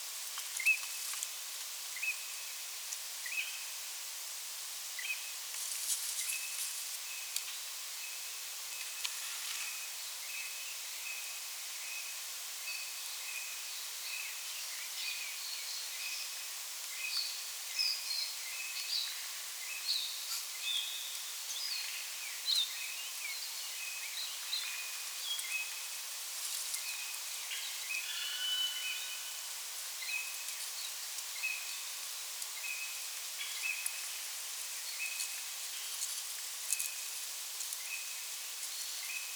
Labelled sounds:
Great Grey Shrike (Lanius excubitor)